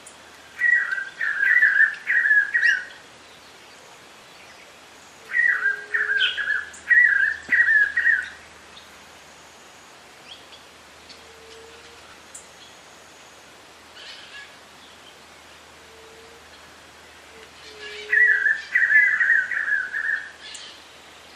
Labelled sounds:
Caatinga Puffbird (Nystalus maculatus)
- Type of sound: song
- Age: adult
- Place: Monte Alegre, Comunidade Tinguizal Kalunga, Goiás, Brazil
- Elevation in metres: 460
- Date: 2023-03-24 16:26
- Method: in the hand